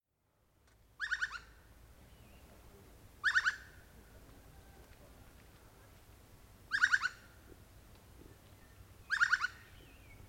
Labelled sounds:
Great Slaty Woodpecker (Mulleripicus pulverulentus)
- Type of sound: call
- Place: Tmat Boey, Preah Vihear Province, Cambodia
- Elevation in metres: 70
- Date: 2019-12-18 11:30